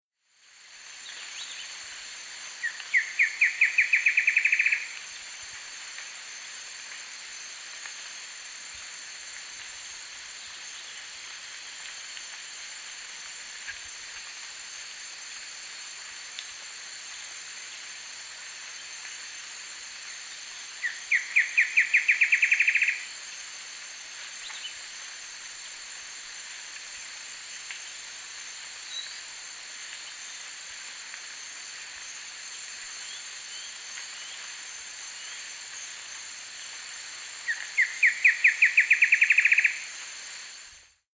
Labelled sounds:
Dugand's Antwren (Herpsilochmus dugandi)